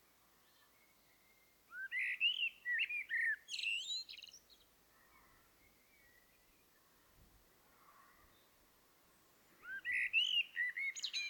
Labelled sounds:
Common Blackbird (Turdus merula)
- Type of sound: song